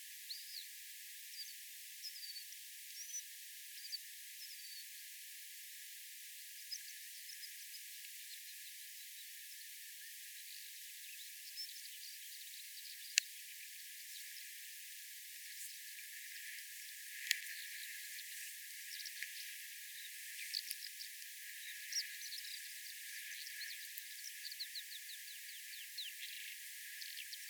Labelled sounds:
Mediterranean Short-toed Lark (Alaudala rufescens)
- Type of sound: song